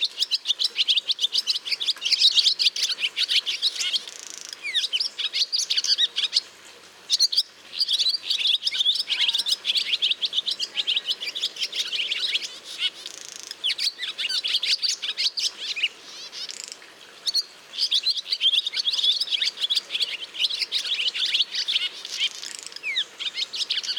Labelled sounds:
Barn Swallow (Hirundo rustica)